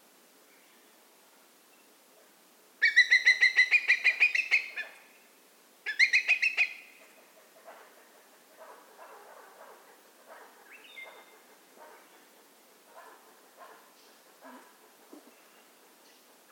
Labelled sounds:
Crowned Eagle (Stephanoaetus coronatus)
- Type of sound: call